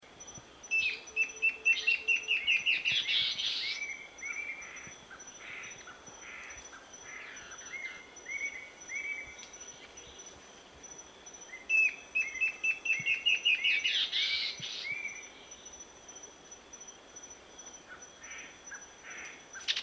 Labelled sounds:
Spix's Warbling Antbird (Hypocnemis striata)
- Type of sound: call, song
- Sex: male
- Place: Parauapebas, State of Pará, Brazil
- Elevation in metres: 200
- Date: 2019-09-27 07:30